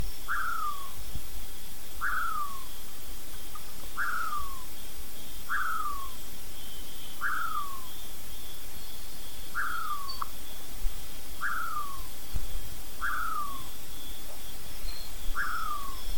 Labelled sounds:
Ocellated Poorwill (Nyctiphrynus ocellatus)
- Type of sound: song
- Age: adult
- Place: Queluz, State of São Paulo, Brazil
- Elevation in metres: 500
- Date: 2021-09-23 18:20